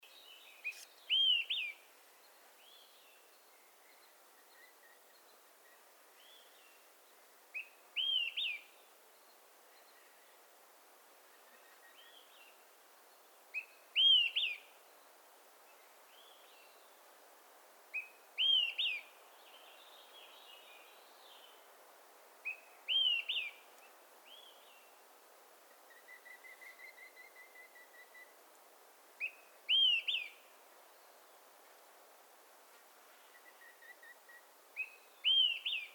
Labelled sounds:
Olive-sided Flycatcher (Contopus cooperi)
- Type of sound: call, song
- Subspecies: majorinus
- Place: Observatorio area, Sierra San Pedro Martir, Baja California, Mexico
- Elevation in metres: 2400
- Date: 2001-06-16
- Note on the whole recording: many little tremulous calls by Olive-sided in between songs, another adult singing in the background